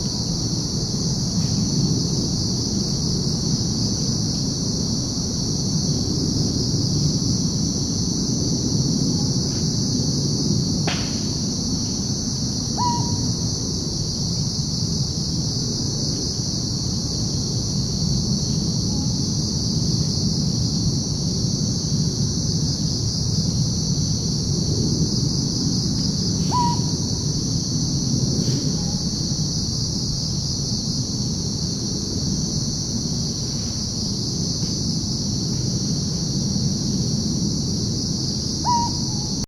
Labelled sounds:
Sunda Scops Owl (Otus lempiji)
- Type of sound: call